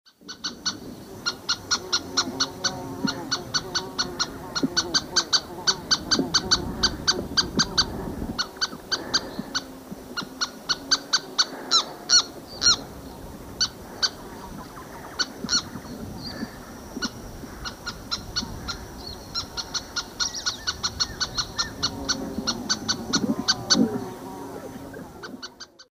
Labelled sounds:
Yellow-billed Tern (Sternula superciliaris)
- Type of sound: flight call
- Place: Sucumbíos: 'La Selva Jungle Lodge', n bank Río Napo, Ecuador
- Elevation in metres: 220